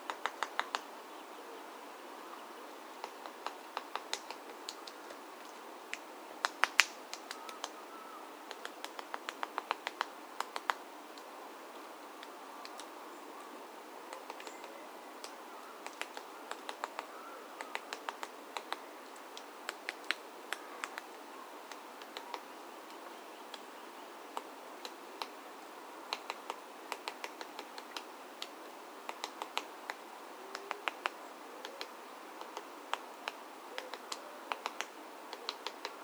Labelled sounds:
Great Spotted Woodpecker (Dendrocopos major)
- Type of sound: drumming